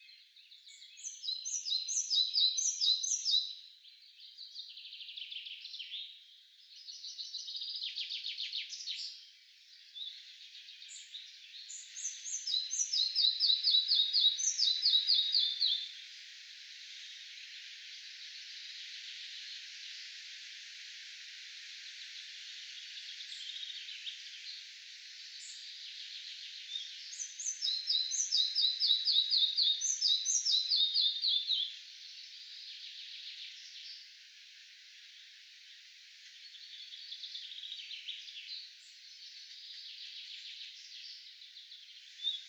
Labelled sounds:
Red-breasted Flycatcher (Ficedula parva)
- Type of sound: song
- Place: Otterlo, Ede, Gelderland, Netherlands
- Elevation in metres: 50
- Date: 2017-06-07 15:50